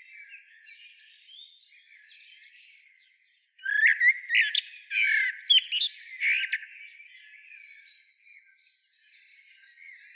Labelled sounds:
Common Blackbird (Turdus merula)
- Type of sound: song